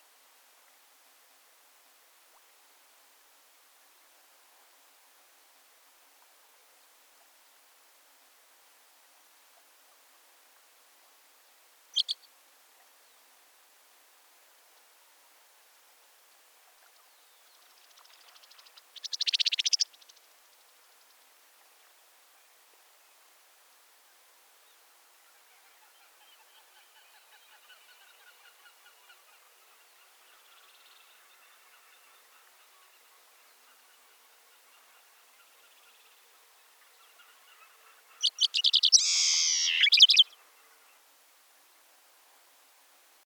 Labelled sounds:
Puna Pipit (Anthus brevirostris)
- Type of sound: song